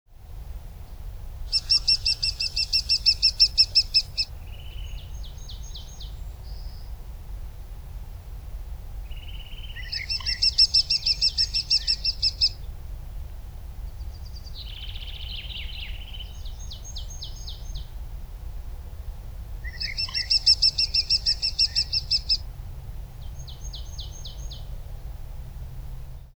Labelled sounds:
Lesser Spotted Woodpecker (Dryobates minor)
- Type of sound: call
- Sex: male
- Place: Parc Hosingen, Diekirch, Luxembourg
- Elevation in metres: 460
- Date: 2023-03-27 07:30
- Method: in the hand